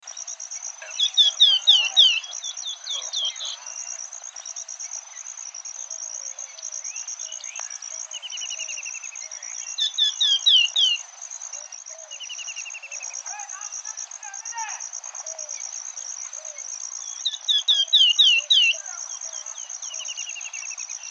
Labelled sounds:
Jerdon's Babbler (Chrysomma altirostre)
- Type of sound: song
- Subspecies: griseigulare
- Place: Dibru Saikhowa National Park, Assam, India
- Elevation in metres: 120
- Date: 2013-04-16 16:04